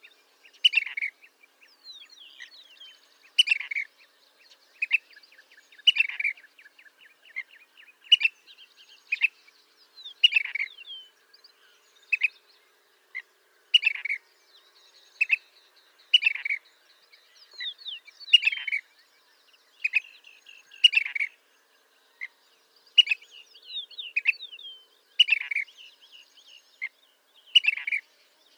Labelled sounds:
Ash-throated Flycatcher (Myiarchus cinerascens)
- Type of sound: dawn song